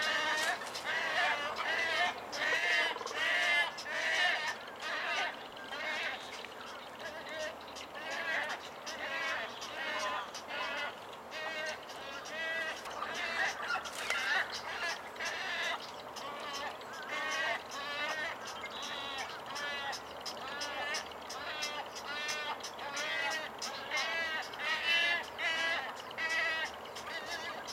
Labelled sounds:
Wood Stork (Mycteria americana)
- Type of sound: begging call